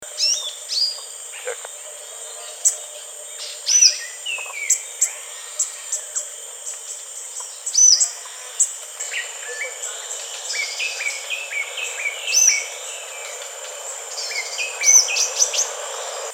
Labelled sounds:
Red-throated Sunbird (Anthreptes rhodolaemus)
- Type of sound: call
- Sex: male
- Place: Johor, Panti Forest Reserve, Bunker Trail, cKm5, Malaysia
- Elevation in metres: 50
- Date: 2012-12-01 08:10
- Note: Two cuts spliced together with editing out of some unwanted noise such as talking and the sound of cameras